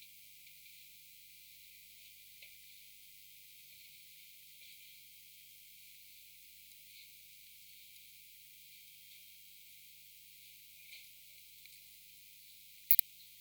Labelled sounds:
Cyprian Plump Bush-cricket (Isophya mavromoustakisi)
- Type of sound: calling song